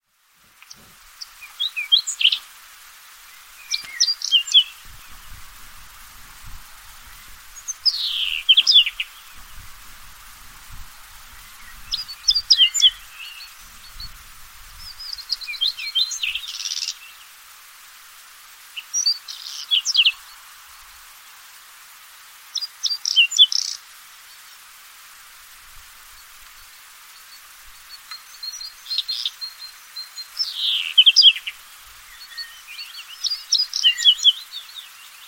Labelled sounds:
Whinchat (Saxicola rubetra)
- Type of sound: song
- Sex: male
- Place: Mörbylånga Municipality, Kalmar County, Sweden
- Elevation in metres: 30
- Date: 2023-05-29 11:30
- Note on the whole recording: high-pass filter 1000 Hz. 6 db noise reduction